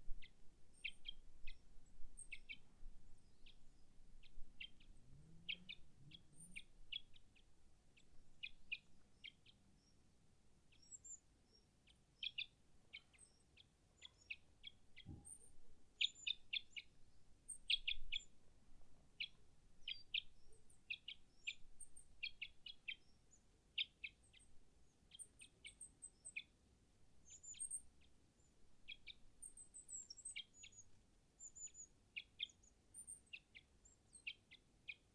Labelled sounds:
Red Crossbill (Loxia curvirostra)